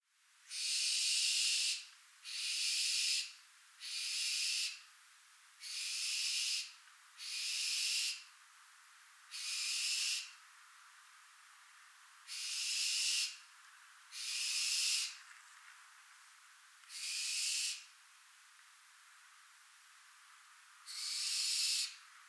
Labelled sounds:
Western Barn Owl (Tyto alba)
- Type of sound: begging call, call
- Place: Stoppelveldseweg, Dinther, Netherlands
- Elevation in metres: 10
- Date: 2014-10-18 21:55
- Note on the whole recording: Barn owl pair with 2 9-week old juveniles (second clutch in 2014). Just before and after feeding of the young by the adult. The adult leaves at 5:58 at the recording